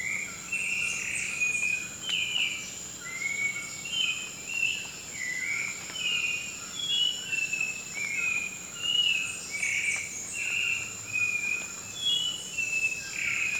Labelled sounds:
Dagua Thrush (Turdus daguae)
- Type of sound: song